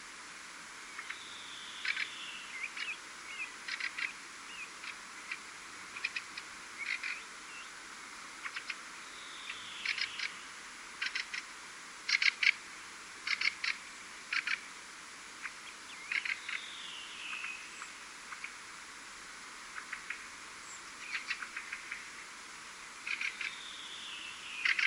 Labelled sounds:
Fieldfare (Turdus pilaris)
- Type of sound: call, song
- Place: Straumsbukta SNI, Norway
- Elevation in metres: 10
- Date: 2014-04-30 06:30
- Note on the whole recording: Zoom H6 DIY-mic in parabola